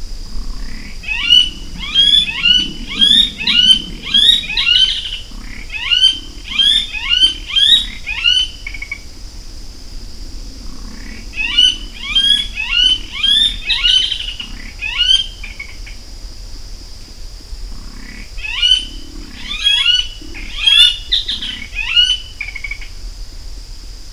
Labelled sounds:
Blackish Rail (Pardirallus nigricans)
- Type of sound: song